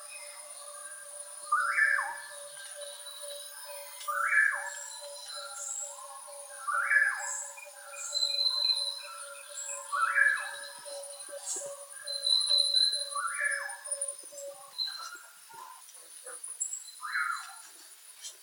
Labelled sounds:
Pauraque (Nyctidromus albicollis)
- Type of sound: song